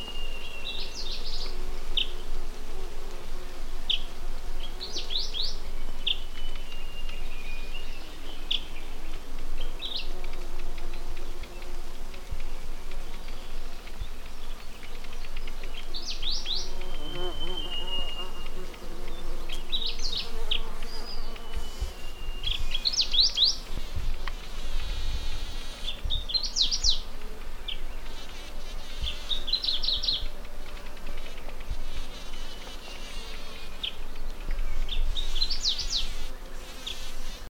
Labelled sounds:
Grey-crowned Warbler (Phylloscopus tephrocephalus)